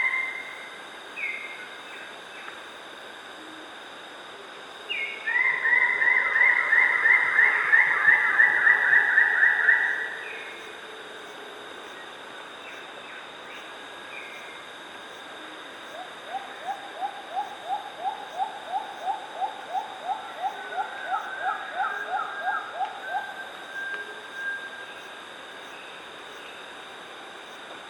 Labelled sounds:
Lesser Bird-of-paradise (Paradisaea minor)
- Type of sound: call